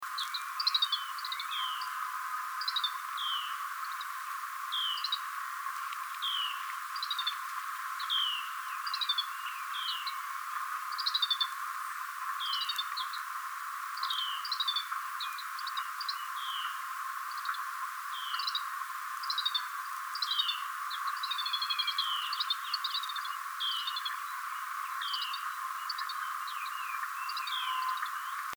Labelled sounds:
Black-headed Greenfinch (Chloris ambigua)
- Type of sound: call, song
- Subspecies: ambigua
- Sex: male
- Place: Hills west of Shuhe, near Lijiang, Yunnan, China
- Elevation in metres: 2500
- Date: 2012-06-08 11:00
- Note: Same male as in XC111130, here giving what I assume is a song as well as calls. In scattered pine trees on steep rather barren slope